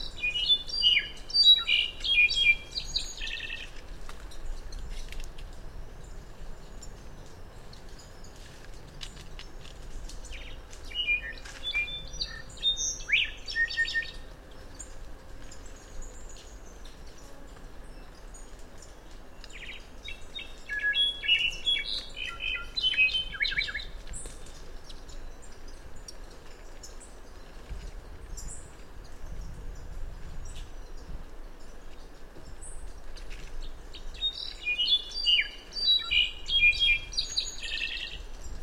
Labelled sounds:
Slate-colored Solitaire (Myadestes unicolor)
- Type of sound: call